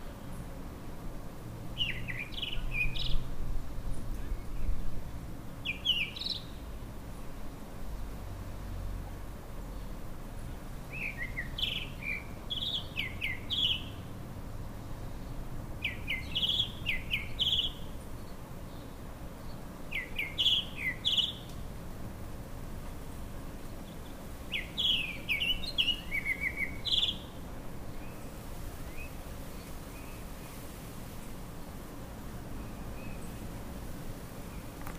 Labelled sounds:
Tropical Mockingbird (Mimus gilvus)
- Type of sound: song